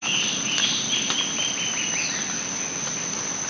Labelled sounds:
Peruvian Warbling Antbird (Hypocnemis peruviana)
- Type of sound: call, song
- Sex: female, male
- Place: Provincia de Napo, Ecuador
- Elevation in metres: 400
- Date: 2018-12-14 06:55
- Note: I guess some species of woodcreeper?